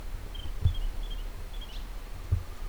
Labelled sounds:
Hangnest Tody-Tyrant (Hemitriccus nidipendulus)
- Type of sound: song
- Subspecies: paulistus
- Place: Arrieiro, Teresópolis, Rio de Janeiro, Brazil
- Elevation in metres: 1300
- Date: 2021-06-27 11:00